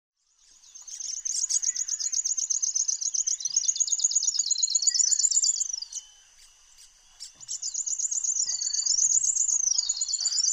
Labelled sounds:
Forest Penduline Tit (Anthoscopus flavifrons)
- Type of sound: duet, song
- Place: Kakum National Park, Ghana
- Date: 2022-03-22 07:00